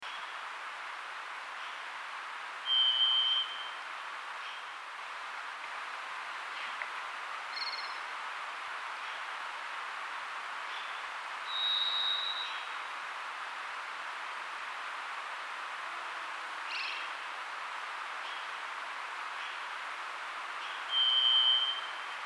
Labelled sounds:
Varied Thrush (Ixoreus naevius)
- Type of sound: song
- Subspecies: godfreii
- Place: Gifford-Pinchot NF -- F S 21, Lewis County, Washington, United States
- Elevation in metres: 1200
- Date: 2015-06-16 18:09